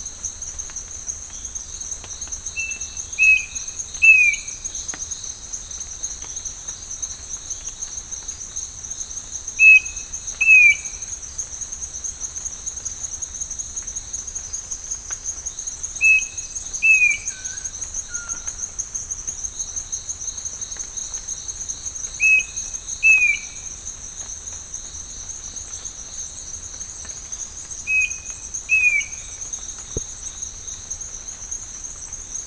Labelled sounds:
Chestnut-backed Antbird (Poliocrania exsul)
- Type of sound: song